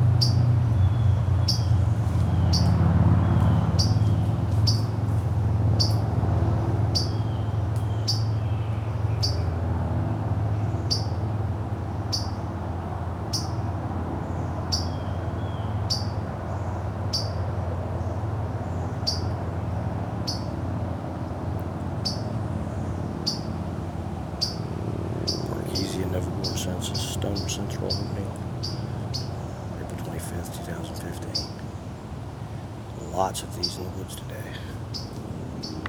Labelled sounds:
Northern Waterthrush (Parkesia noveboracensis)
- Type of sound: call